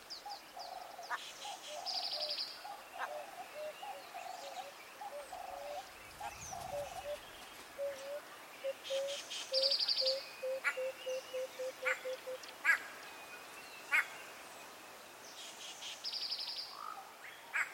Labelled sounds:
Emerald-spotted Wood Dove (Turtur chalcospilos)
- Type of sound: song